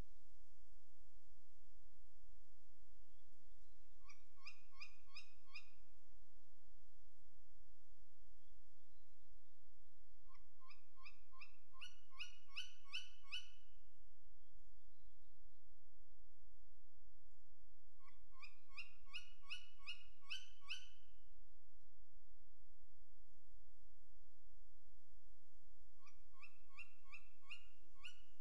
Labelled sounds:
Tawny Owl (Strix aluco)
- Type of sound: call